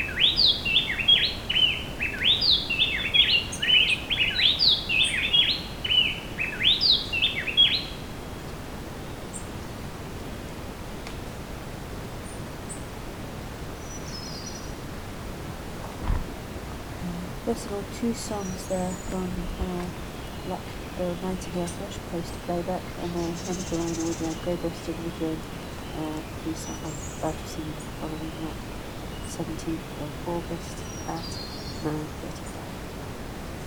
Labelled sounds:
Black-billed Nightingale-Thrush (Catharus gracilirostris)
- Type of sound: song